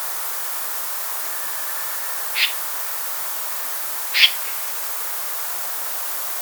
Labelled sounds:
Common Snipe (Gallinago gallinago)
- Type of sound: flight call, nocturnal flight call
- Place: Arnhem, Arnhem, Gelderland, Netherlands
- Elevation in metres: 10
- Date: 2019-09-20 06:03